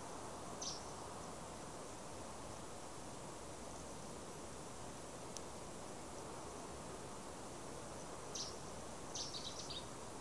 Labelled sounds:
Cetti's Warbler (Cettia cetti)
- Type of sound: song